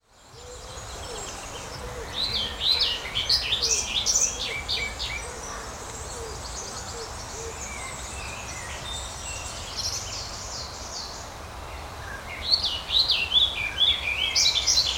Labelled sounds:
Atlas Pied Flycatcher (Ficedula speculigera)
- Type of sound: song
- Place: Constantine, Algeria
- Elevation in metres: 950
- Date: 2018-06-01 18:00
- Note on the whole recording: With applying the high pass filter I may have affected the Common Wood Pigeon and European Turtle Dove in the recording